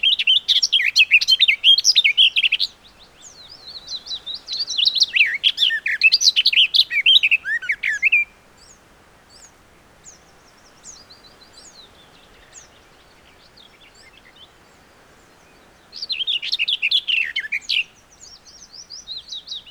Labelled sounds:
Garden Warbler (Sylvia borin)